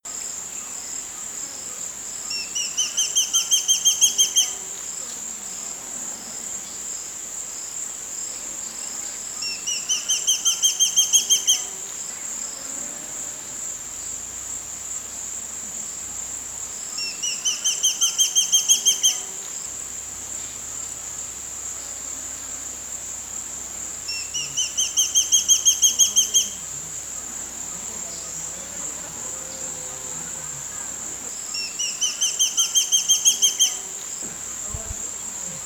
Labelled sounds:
Little Sparrowhawk (Accipiter minullus)
- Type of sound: call
- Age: juvenile
- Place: Choma, Southern, Zambia
- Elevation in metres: 1400
- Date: 2015-12-10 15:00
- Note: Calls of a juvenile bird given near the nest site in tall open woodland. Two chicks have been successfully reared, both of which have remained vocal around the nest for a few weeks now